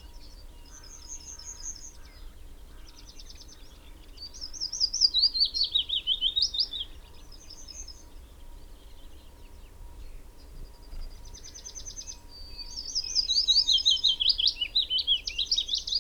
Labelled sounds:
Willow Warbler (Phylloscopus trochilus)
- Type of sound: song